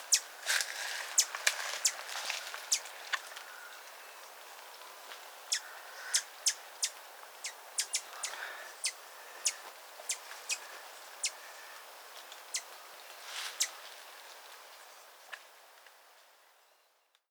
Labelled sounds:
Royal Sunangel (Heliangelus regalis)
- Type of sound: call
- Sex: male
- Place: Zurmi (near Miazi), Nangaritza, Zamora Chinchipe, Ecuador
- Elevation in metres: 1200
- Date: 2022-02-18 09:30